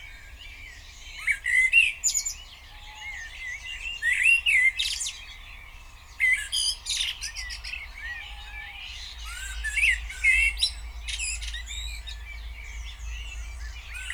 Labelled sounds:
Common Blackbird (Turdus merula)
- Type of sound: song